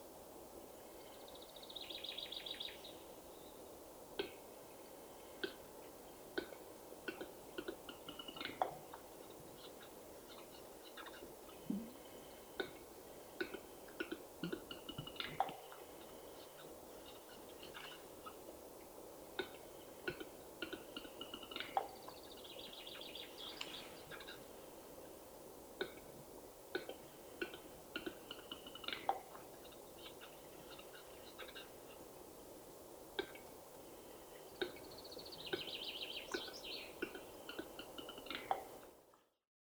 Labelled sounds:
Western Capercaillie (Tetrao urogallus)